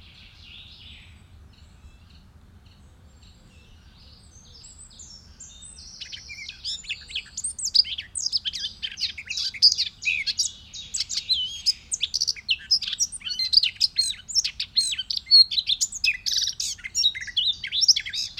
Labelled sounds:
Eurasian Blackcap (Sylvia atricapilla)
- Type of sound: song